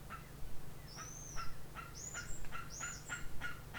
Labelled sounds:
Slaty-backed Chat-Tyrant (Ochthoeca cinnamomeiventris)
- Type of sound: call, song
- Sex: male
- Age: adult
- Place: Reserva Guaquira, Vereda Pueblo Nuevo, Ubaque, Cundinamarca, Colombia
- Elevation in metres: 2800
- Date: 2020-01-06 07:30
- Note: Same male as XC558164. Same song